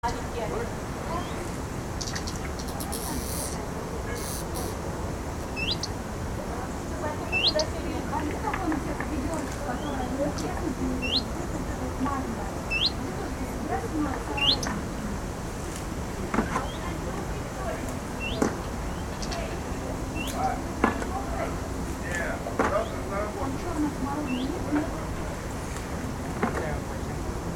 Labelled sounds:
Common Redstart (Phoenicurus phoenicurus)
- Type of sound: begging call, call
- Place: Viktoriya, gorod Cheboksary, Chuvashia, Russian Federation
- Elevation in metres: 120
- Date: 2020-07-11 17:00